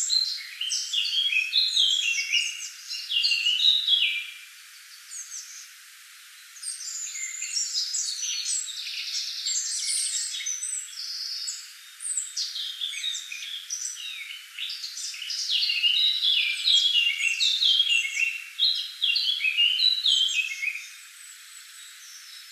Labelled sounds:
Eurasian Blackcap (Sylvia atricapilla)
- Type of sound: song